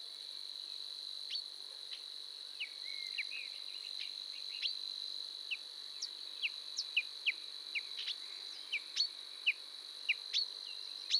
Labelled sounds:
Marsh Warbler (Acrocephalus palustris)
- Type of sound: song